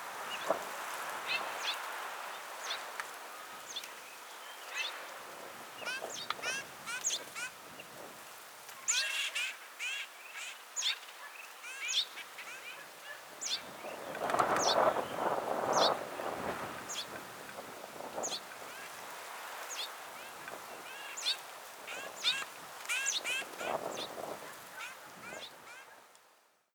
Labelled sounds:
Trumpeter Finch (Bucanetes githagineus)